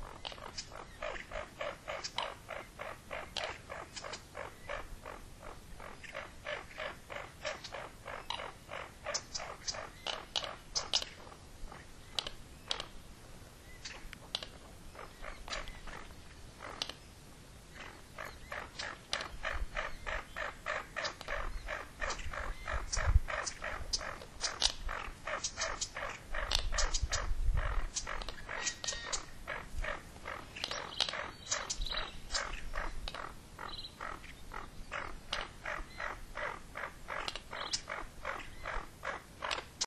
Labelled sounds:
Lesser Scaup (Aythya affinis)
- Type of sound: call